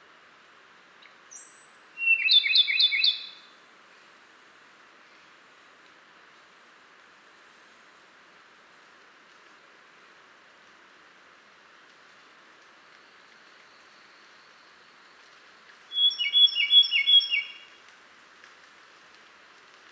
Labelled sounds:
Ryukyu Robin (Larvivora komadori)
- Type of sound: song